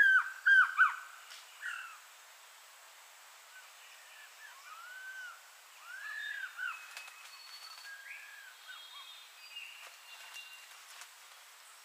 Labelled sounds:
Collared Trogon (Trogon collaris)